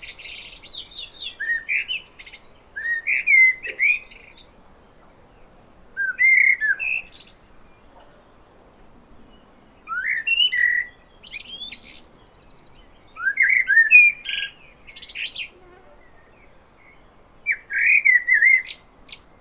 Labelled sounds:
Common Blackbird (Turdus merula)
- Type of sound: song